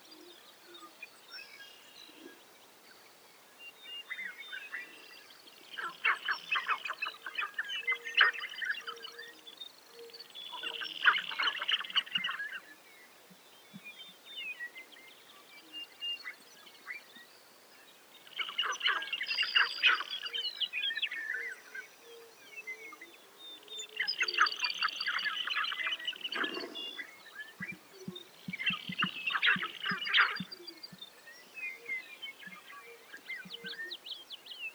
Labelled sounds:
Sharp-tailed Grouse (Tympanuchus phasianellus)
- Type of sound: lek display